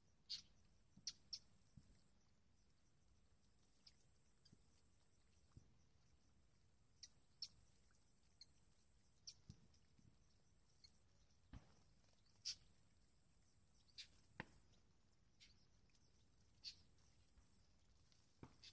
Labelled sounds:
Black-headed Weaver (Ploceus melanocephalus)